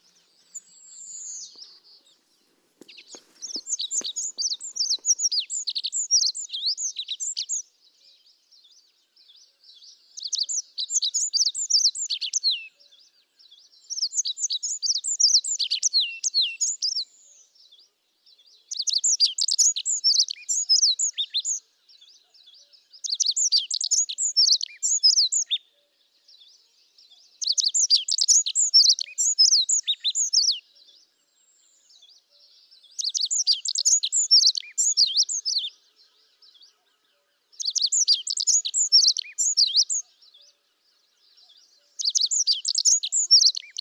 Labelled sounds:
Olive-backed Pipit (Anthus hodgsoni)